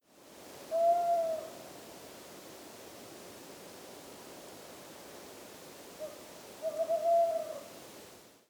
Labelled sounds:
Tawny Owl (Strix aluco)
- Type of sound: song
- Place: Sainte-Colombe-sur-Guette, Aude, Occitanie, France
- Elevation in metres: 1400
- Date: 2021-02-27 21:35
- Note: High-pass filtered (500Hz, 6dB). fr-2le + em272 clippy stereo